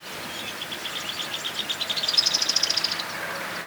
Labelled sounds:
Dusky-tailed Canastero (Pseudasthenes humicola)
- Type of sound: song
- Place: Parque Natural Quebrada de Macul (near Penalolen), Santiago, Región Metropolitana, Chile
- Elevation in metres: 900
- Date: 2020-09-03 08:00